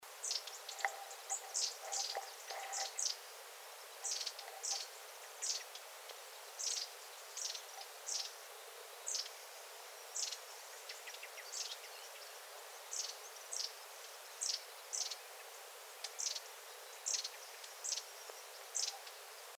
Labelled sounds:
Long-tailed Tit (Aegithalos caudatus)
- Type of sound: call
- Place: Ervedal, Avis, Portalegre, Portugal
- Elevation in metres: 200
- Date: 2019-02-04 17:30
- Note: Editing: High-pass filter, cutoff frequency .5kHz, some amplification. Equipment: Olympus LS-12 digital recorder with Audio-technica ATR 6550 shotgun